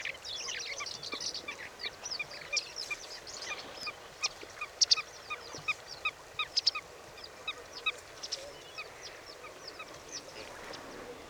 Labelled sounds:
Black-tailed Godwit (Limosa limosa)
- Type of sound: call
- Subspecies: melanuroides
- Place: Tsagaan Burgaasanii Hüryee, Zereg, Khovd, Mongolia
- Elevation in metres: 1100
- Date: 2022-09-02 17:30